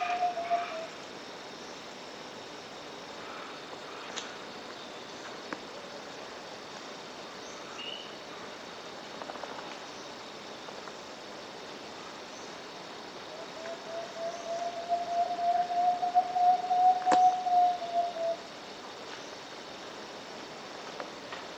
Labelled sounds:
Plain-backed Antpitta (Grallaria haplonota)
- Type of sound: song